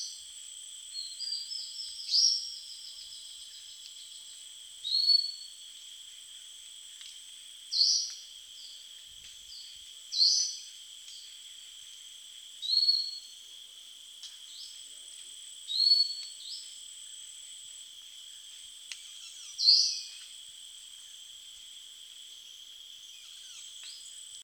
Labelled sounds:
Dot-winged Antwren (Microrhopias quixensis)
- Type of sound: song